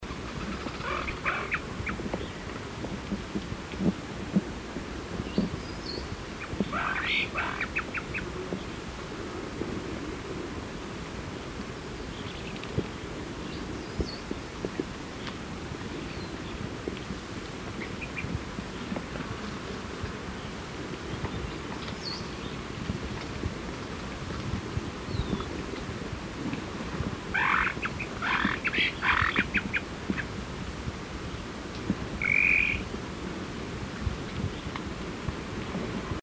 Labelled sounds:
Highland Elaenia (Elaenia obscura)
- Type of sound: call
- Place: Loja: 2 km E Cariamanga, Ecuador
- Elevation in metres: 2300
- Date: 1991-04-10 09:50